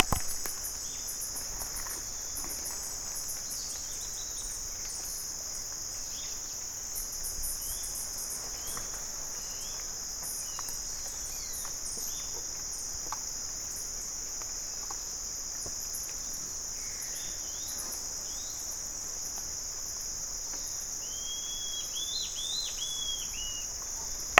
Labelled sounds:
Hairy-crested Antbird (Rhegmatorhina melanosticta)
- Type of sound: call, song, calls and song
- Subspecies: melanosticta
- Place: Reserva Maycu, Nangaritza, Provincia de Zamora Chinchipe, Ecuador
- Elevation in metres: 1000
- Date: 2017-04-09 08:00